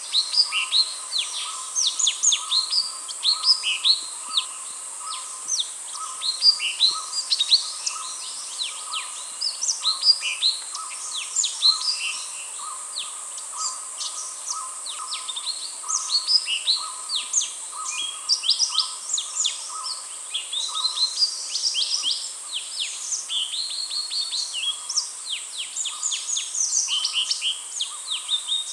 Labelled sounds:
Yellow-cheeked Tit (Machlolophus spilonotus)
- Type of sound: call
- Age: adult
- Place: Tha Pha, Mae Chaem District, Chiang Mai, Thailand
- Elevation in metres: 1700
- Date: 1986-01-25 10:35
- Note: Two birds at edge of tall forest along Mae Chaem Road